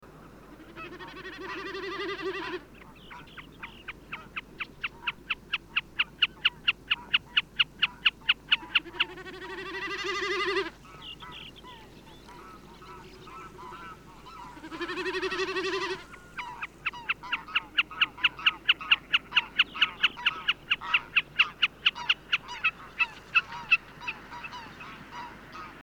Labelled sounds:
Common Snipe (Gallinago gallinago)
- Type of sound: winnowing sound
- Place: Stöng, Mývatn, Iceland
- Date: 2011-05-30 18:34